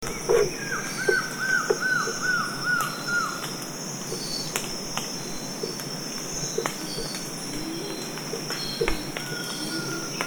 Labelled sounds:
Black-throated Trogon (Trogon rufus)
- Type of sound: song
- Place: RPPN Estação Veracel, Porto Seguro, Bahia, Brazil
- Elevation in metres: 90
- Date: 2015-08-21 07:00
- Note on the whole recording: FCF01497 - Fonoteca Casa da Floresta